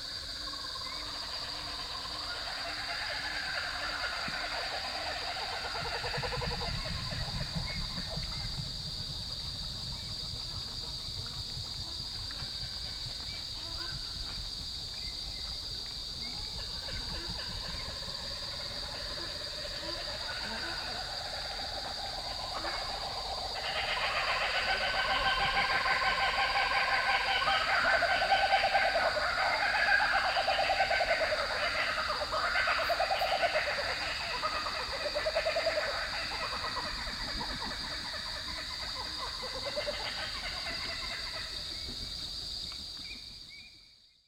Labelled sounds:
Laughing Kookaburra (Dacelo novaeguineae)
- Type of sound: song